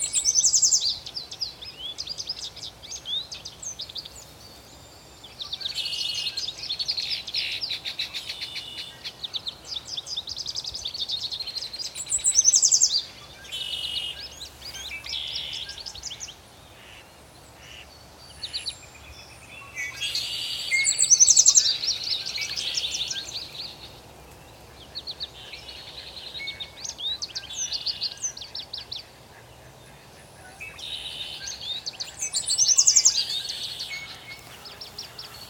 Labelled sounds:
American Yellow Warbler (Setophaga aestiva)
- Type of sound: song